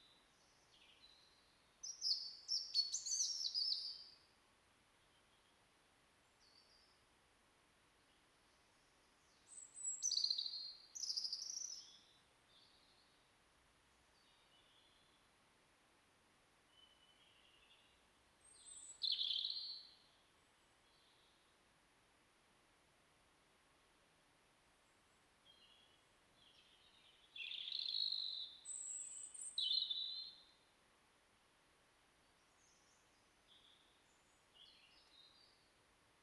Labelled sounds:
European Robin (Erithacus rubecula)
- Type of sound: song